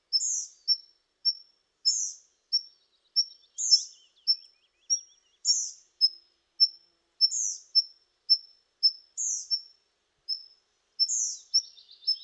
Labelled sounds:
Tree Pipit (Anthus trivialis)